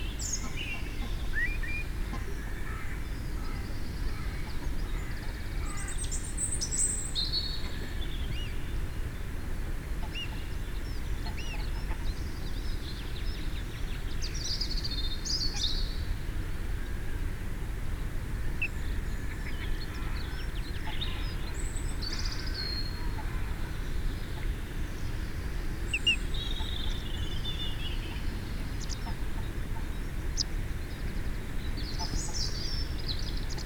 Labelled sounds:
Greylag Goose (Anser anser)
- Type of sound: call